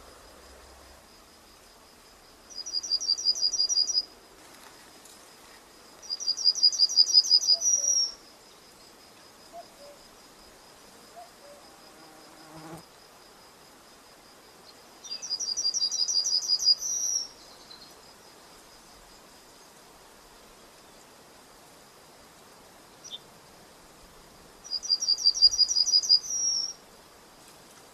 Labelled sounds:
Yellowhammer (Emberiza citrinella)
- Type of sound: song